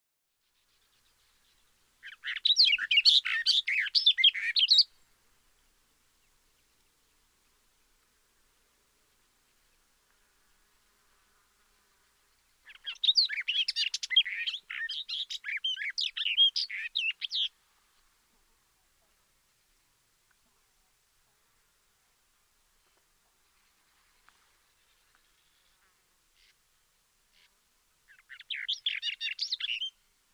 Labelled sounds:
Barred Warbler (Curruca nisoria)
- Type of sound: song
- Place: Korghalzyn, Kazakhstan
- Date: 2023-05-28 18:00